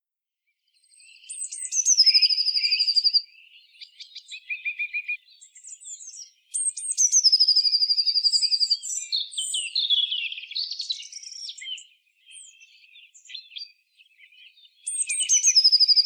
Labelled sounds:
Eurasian Blue Tit (Cyanistes caeruleus)
- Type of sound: song
- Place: Albé, Bas-Rhin, Alsace, France
- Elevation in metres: 360
- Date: 2015-04-10 06:56